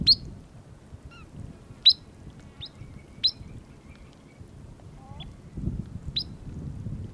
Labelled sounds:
Wilson's Plover (Charadrius wilsonia)
- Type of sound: alarm call
- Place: Estero Santa Cruz, Sonora, Mexico
- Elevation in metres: 0
- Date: 2014-05-21 09:30
- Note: Alarm call from a bird that probably had chicks close by